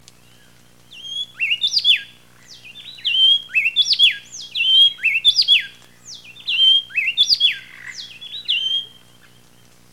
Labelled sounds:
Spot-breasted Wren (Pheugopedius maculipectus)
- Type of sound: song
- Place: Rancho Cielito, Tamaulipas, Mexico
- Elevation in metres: 100
- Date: 2000-06-03 10:00
- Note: ID certainty 100%. (Archiv. tape 102 side B track 5 seq. B)